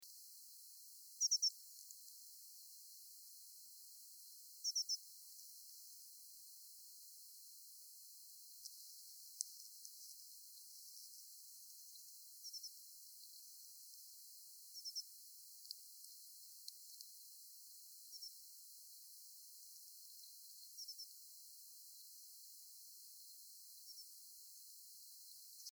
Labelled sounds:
Dunnock (Prunella modularis)
- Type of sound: flight call
- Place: Danderyd Municipality, Stockholm County, Sweden
- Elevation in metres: 10
- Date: 2022-09-03 08:43
- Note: High-pass filter at 4 KHz. Necessary because of high traffic noise in the background. Shotgun mic Sennheiser MKE-600/Zoom f2